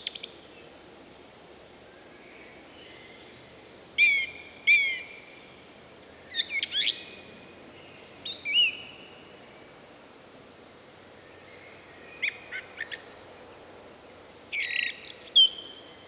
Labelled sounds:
Song Thrush (Turdus philomelos)
- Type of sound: song